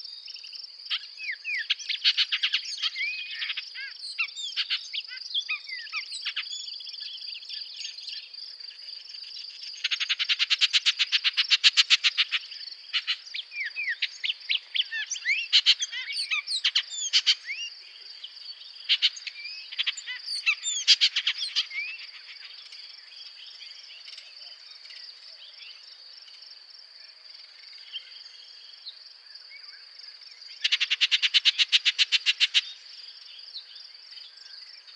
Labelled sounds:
Bullock's Oriole (Icterus bullockii)